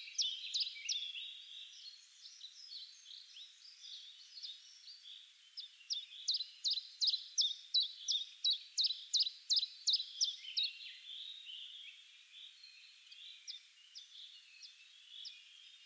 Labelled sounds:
Common Chiffchaff (Phylloscopus collybita)
- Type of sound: song